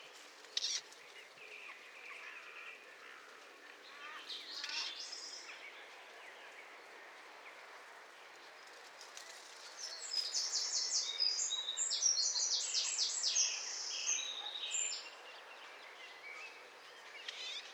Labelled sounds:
Marsh Warbler (Acrocephalus palustris)
- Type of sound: "tek and nasal" call, alarm call, call
- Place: Gif-sur-Yvette, Essonne, Île-de-France, France
- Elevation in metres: 70
- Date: 2020-06-23 21:00
- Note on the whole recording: ID 90%